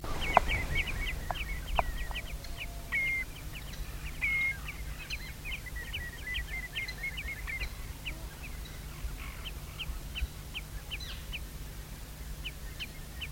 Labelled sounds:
Common Tern (Sterna hirundo)
- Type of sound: call
- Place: Sichuan; Ruogai, on the edge of the Tibetan Plateau, China
- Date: 1999-05-31